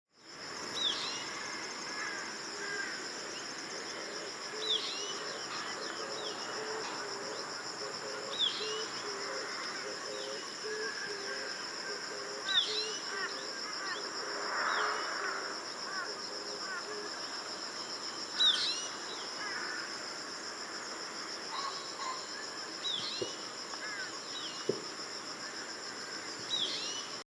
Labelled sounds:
Brown-eared Bulbul (Hypsipetes amaurotis)
- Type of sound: call
- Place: Miyaragawa river, Ishigaki-jima, Japan
- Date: 2015-05-25 18:30